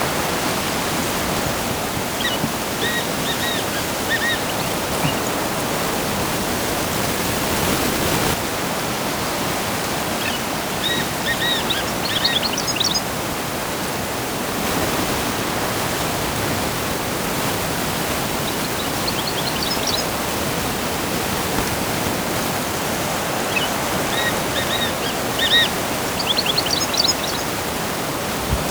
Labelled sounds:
Black Francolin (Francolinus francolinus)
- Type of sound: song
- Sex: male
- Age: adult
- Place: Kuş cenneti kuş gözlem kulesi, Silifke, Mersin, Turkey
- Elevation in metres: 0
- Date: 2023-05-05 14:00